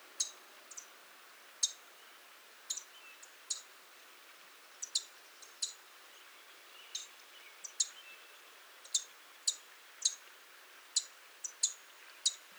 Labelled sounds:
Striped Sparrow (Oriturus superciliosus)
- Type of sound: alarm call